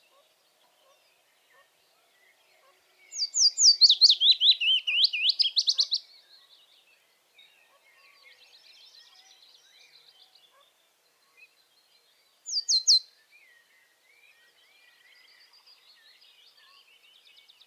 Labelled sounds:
Willow Warbler (Phylloscopus trochilus)
- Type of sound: song